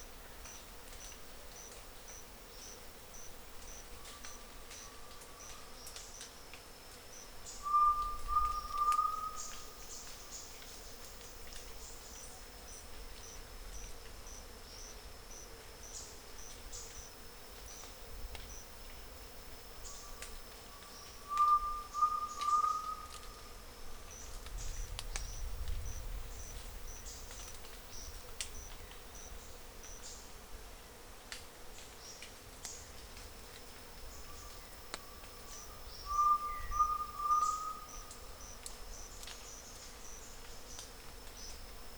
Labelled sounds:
Undulated Tinamou (Crypturellus undulatus)
- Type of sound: song